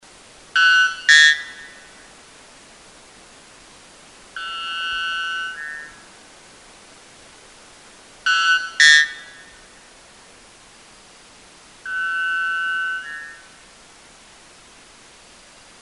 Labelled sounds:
White Bellbird (Procnias albus)
- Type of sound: song
- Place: La Escalera, Sierra de Lema, Bolívar, Venezuela
- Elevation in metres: 1250
- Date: 2002-05-11 10:00
- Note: With another one singing in background, slightly differently